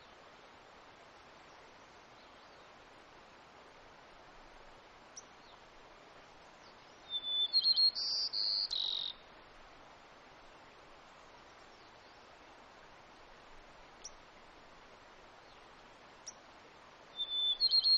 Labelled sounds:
White-crowned Sparrow (Zonotrichia leucophrys)
- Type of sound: song